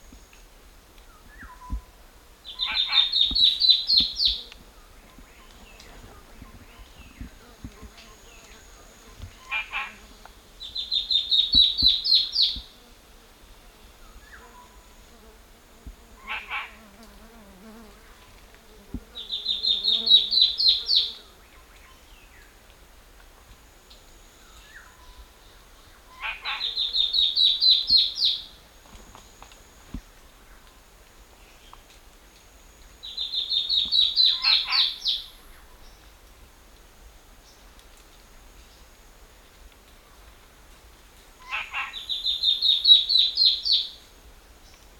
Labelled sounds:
Black-throated Antbird (Myrmophylax atrothorax)
- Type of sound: song
- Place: Palestina, Baures, Itenez, Beni Department, Bolivia
- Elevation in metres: 170
- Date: 2020-11-03 14:52